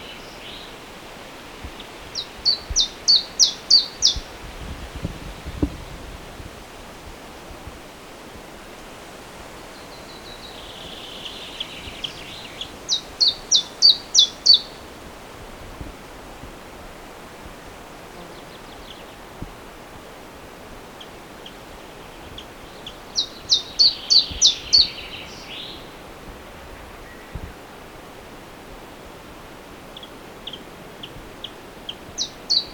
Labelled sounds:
Iberian Chiffchaff (Phylloscopus ibericus)